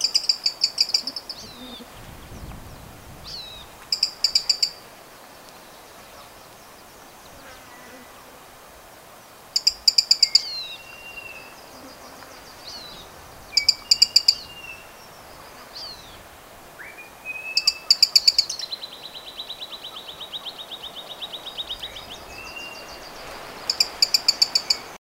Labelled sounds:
Subdesert Brush Warbler (Nesillas lantzii)
- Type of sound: call